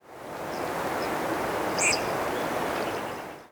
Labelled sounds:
Red-crested Pochard (Netta rufina)
- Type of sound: call
- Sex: male
- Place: Lagoa da Aldeia Nova, Vila Real de Santo António, Faro, Portugal
- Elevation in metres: 0
- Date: 2023-02-28 17:36